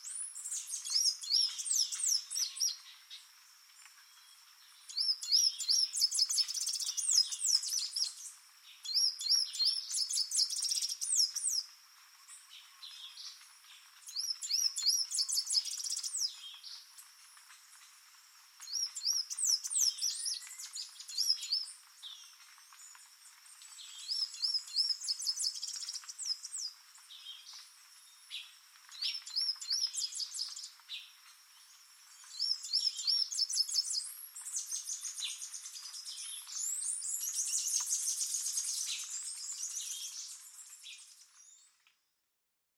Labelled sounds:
Choco Brushfinch (Atlapetes crassus)
- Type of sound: song